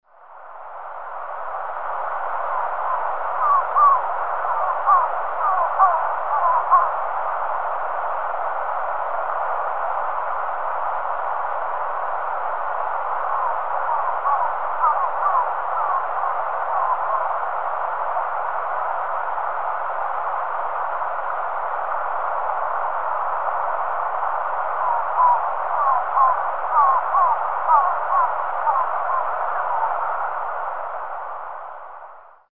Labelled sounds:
Giant Snipe (Gallinago undulata)
- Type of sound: song
- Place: SF de Paula, Rio Grande do Sul, Brazil
- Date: 2007-05-07